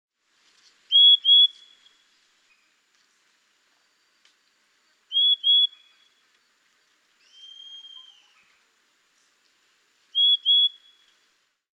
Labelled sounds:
Finsch's Euphonia (Euphonia finschi)
- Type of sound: call
- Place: Mozeskreek area, W Suriname, Suriname
- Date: 2014-03-12 11:00